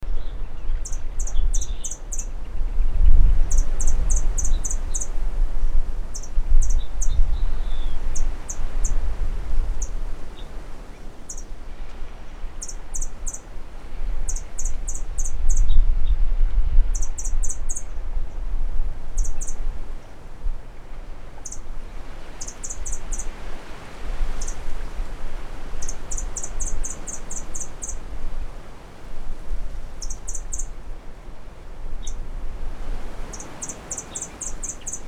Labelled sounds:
Red Fody (Foudia madagascariensis)
- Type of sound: call
- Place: Antsiranana Urban, Antsiranana Province, Madagascar
- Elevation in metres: 1
- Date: 2020-08-19 07:30
- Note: Calling from mature coastal mangroves